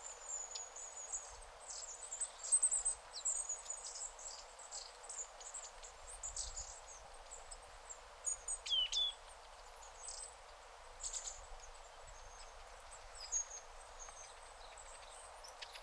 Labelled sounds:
Willow Tit (Poecile montanus)